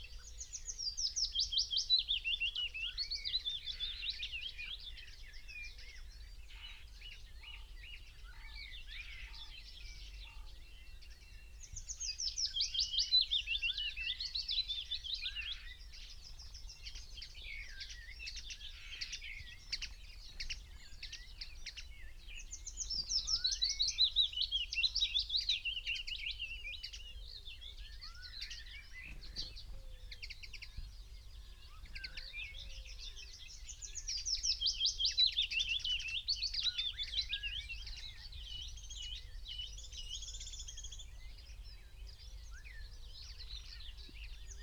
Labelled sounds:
Willow Warbler (Phylloscopus trochilus)
- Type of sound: song